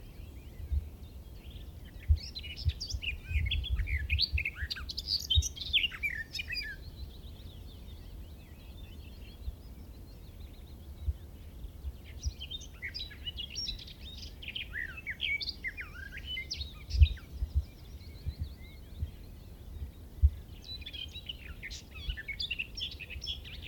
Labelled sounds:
Garden Warbler (Sylvia borin)
- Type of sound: song
- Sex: male
- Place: Bergen, Bergen, Vestland, Norway
- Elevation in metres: 10
- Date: 2023-05-18 10:00